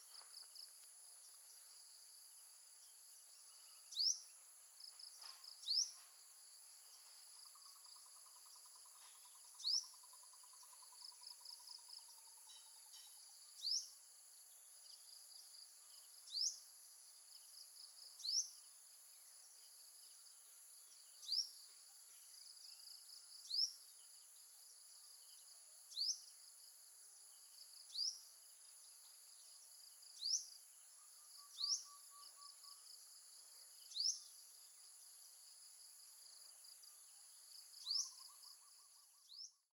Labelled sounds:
Olive-backed Sunbird (Cinnyris jugularis)
- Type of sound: subsong